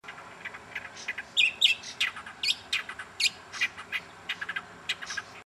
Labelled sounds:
Chilean Mockingbird (Mimus thenca)
- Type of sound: song
- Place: Mahuida, La Reina, Santiago, Chile
- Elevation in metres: 700
- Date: 2008-06-15 12:30